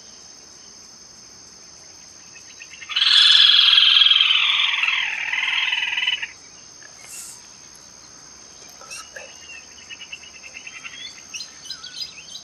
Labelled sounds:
Rufous-sided Crake (Laterallus melanophaius)
- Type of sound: song